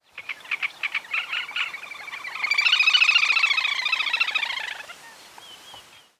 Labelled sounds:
Little Grebe (Tachybaptus ruficollis)
- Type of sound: song
- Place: Villeneuve-lès-Maguelone, Hérault, Occitanie, France
- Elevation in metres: 0
- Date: 2020-06-11 09:30